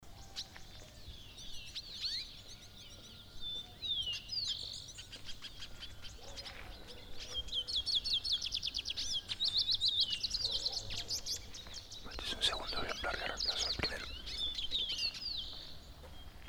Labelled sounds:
Thick-billed Siskin (Spinus crassirostris)
- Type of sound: song
- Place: Argentina Abra Pampa (Jujuy), Argentina
- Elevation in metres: 3500
- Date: 2012-02-13 10:00